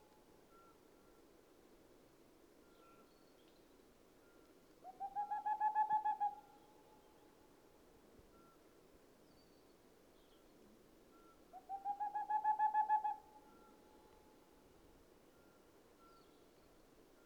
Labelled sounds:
Boreal Owl (Aegolius funereus)
- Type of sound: song